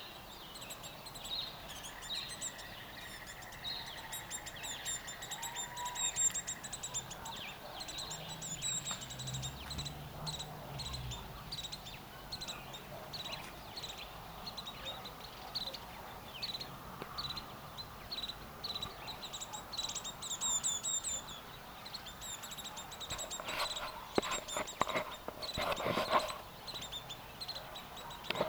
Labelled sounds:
Orange River White-eye (Zosterops pallidus)